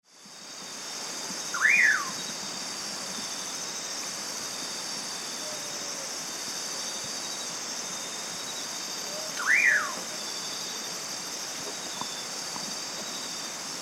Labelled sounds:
Pauraque (Nyctidromus albicollis)
- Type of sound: song
- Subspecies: albicollis
- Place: Comunidad Napurak, Yacuambi, Zamora Chinchipe, Ecuador
- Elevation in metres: 950
- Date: 2014-06-26 05:30